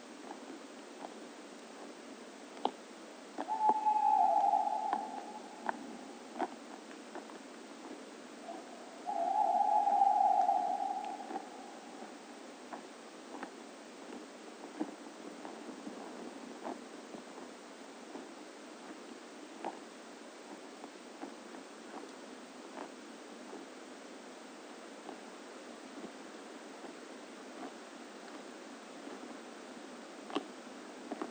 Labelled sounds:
Tawny Owl (Strix aluco)
- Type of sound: call